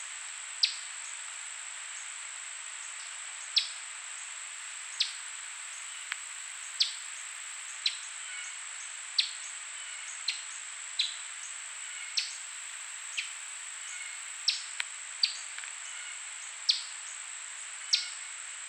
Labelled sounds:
Kentucky Warbler (Geothlypis formosa)
- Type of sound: call
- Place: Hobbs State Park, Benton County, Arkansas, United States
- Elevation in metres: 400
- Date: 2018-08-03 18:00